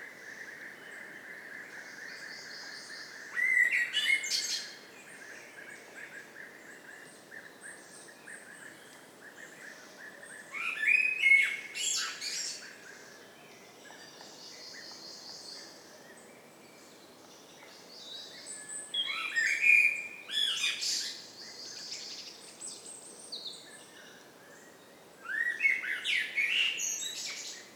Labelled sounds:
Common Blackbird (Turdus merula)
- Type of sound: song